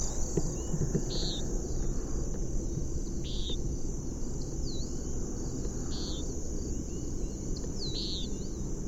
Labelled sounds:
Common Nighthawk (Chordeiles minor)
- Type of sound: call
- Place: Minatitlan, refineria de SAnta Alejandrina, Veracruz, Mexico
- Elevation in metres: 40
- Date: 2016-04-18 06:00